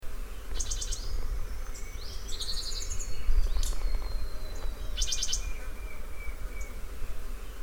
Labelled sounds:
Green-chinned Euphonia (Euphonia chalybea)
- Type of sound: song
- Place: Forestal Belga (Cruce Caballero), San Pedro, Misiones, Argentina
- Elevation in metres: 420
- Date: 2019-10-17 10:00
- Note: BLL530-33 "AVES ARGENTINAS/AOP Inventario Fauna"